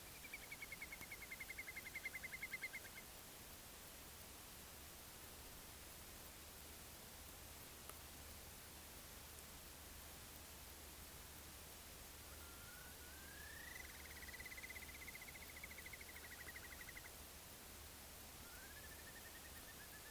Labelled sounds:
Eurasian Whimbrel (Numenius phaeopus)